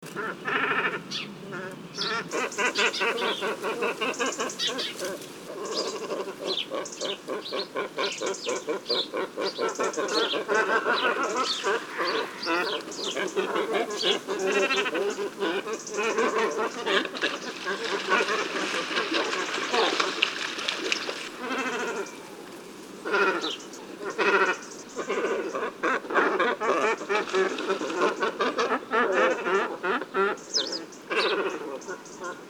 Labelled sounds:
Great Cormorant (Phalacrocorax carbo)
- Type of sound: dortoir
- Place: Le Teich, Gironde, Aquitaine, France
- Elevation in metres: 0
- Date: 2003-10-16